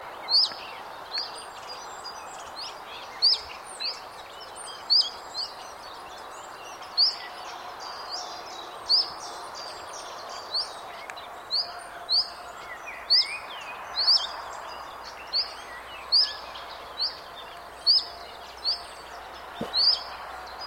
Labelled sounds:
Common Chiffchaff (Phylloscopus collybita)
- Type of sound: call, sweeoo call
- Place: Winterswijk Ratum, Winterswijk, Gelderland, Netherlands
- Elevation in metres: 60
- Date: 2017-04-27 08:00